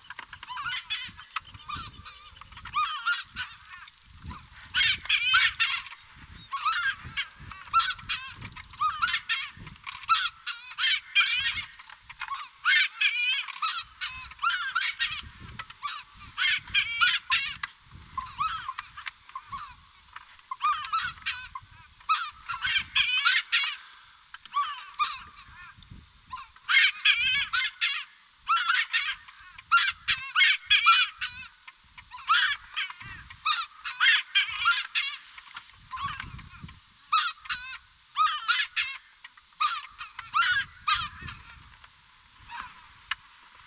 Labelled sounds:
Giant Wood Rail (Aramides ypecaha)
- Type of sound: song